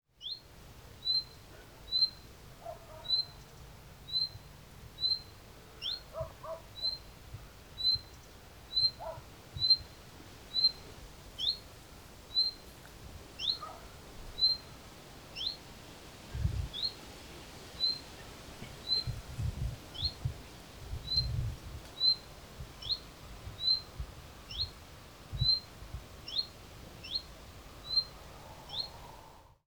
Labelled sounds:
Common Redstart (Phoenicurus phoenicurus)
- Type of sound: call
- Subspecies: phoenicurus
- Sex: male
- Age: adult
- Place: Acquapendente, Province of Viterbo, Lazio, Italy
- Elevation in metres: 400
- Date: 2022-07-10 19:00